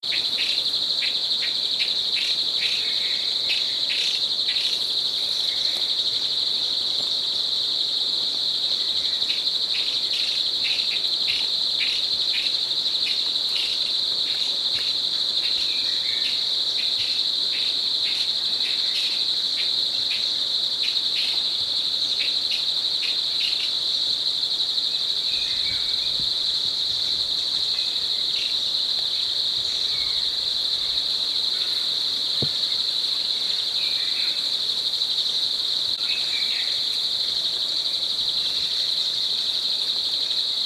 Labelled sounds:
Tanzanian Illadopsis (Illadopsis distans)
- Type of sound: call, song
- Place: Amani_East_Usambara_30_Tanzania, Tanzania
- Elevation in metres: 1019
- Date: 2022-05-23 09:40
- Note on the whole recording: Three birds